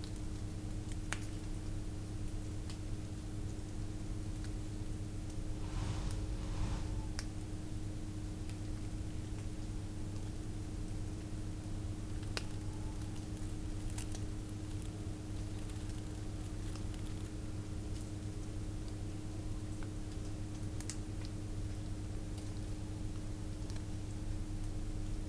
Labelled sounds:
Tawny Owl (Strix aluco)
- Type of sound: call